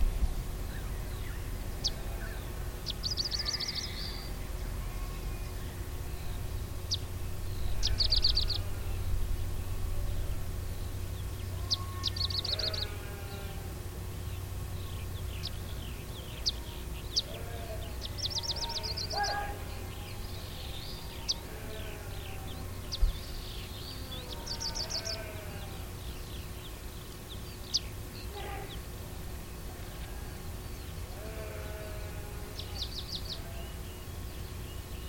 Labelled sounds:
Tickell's Leaf Warbler (Phylloscopus affinis)
- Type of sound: song
- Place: Haixi, Qinghai, China
- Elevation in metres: 3300
- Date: 2014-07-05 09:00